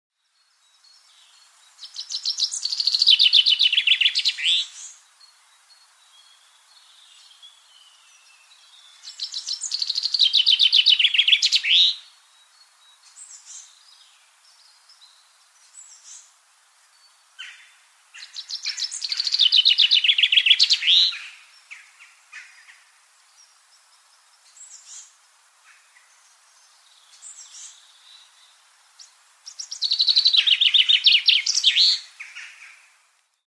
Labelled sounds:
Common Chaffinch (Fringilla coelebs)
- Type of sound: song
- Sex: male
- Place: Moerbeke-Waas, East Flanders, Flemish Region, Belgium
- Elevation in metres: 10
- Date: 2010-04-09 16:00
- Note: Locatie: Heidebos Wachtebeke / Moerbeke, gemengd loofbos / pinusbos, natuurreservaat